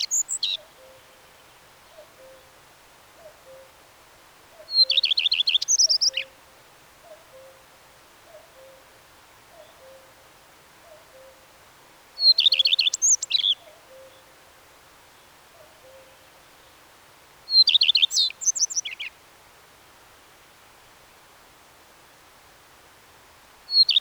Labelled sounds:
Common Redstart (Phoenicurus phoenicurus)
- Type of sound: song